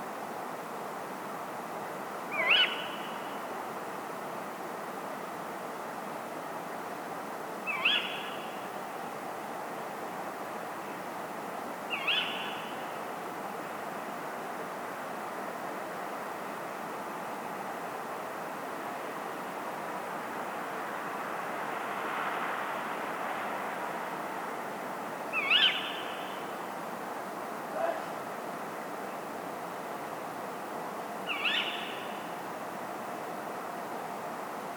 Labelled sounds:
Tawny Owl (Strix aluco)
- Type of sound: call